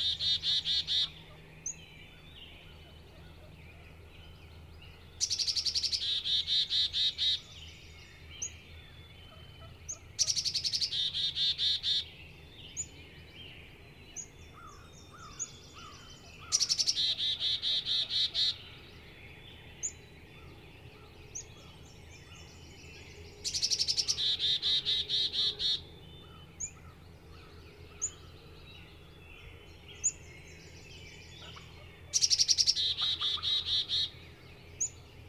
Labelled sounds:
Black-capped Chickadee (Poecile atricapillus)
- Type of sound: call